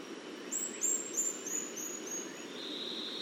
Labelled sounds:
Golden-spangled Piculet (Picumnus exilis)
- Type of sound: call
- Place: Murici Serra de Ouro, Alagoas, Brazil
- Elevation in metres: 480
- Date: 2017-03-10 07:00